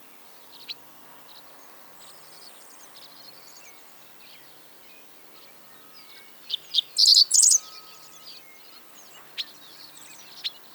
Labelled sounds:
Dickcissel (Spiza americana)
- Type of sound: song